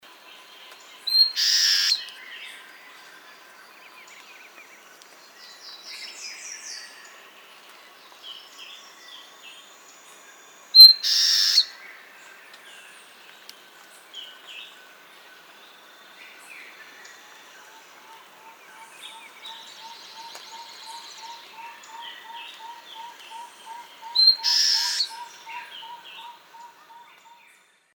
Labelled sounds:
Ochre-rumped Antbird (Drymophila ochropyga)
- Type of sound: song
- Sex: male
- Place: Intervales State Park. Carmo road, Brazil
- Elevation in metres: 800
- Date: 2003-10-08 06:30
- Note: Montane forest. In dense bamboo